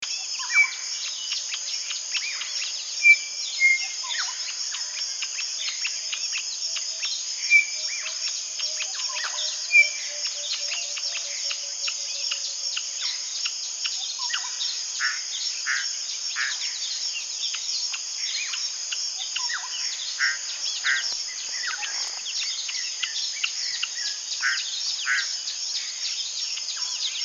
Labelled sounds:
Chinspot Batis (Batis molitor)
- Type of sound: call, song
- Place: Dzalamyama - s of lodge nr dambo, Central Region, Malawi
- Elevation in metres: 1200
- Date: 2015-12-14 07:51